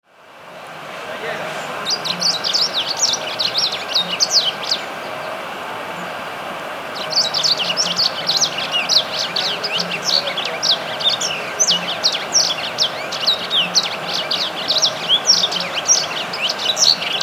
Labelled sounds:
Lemon-breasted Canary (Crithagra citrinipectus)
- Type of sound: song
- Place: Vilanculos, Vilankulo, Inhambane Province, Mozambique
- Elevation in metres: 10
- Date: 2017-11-26 09:10
- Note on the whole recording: Male singing from a small tree in the back garden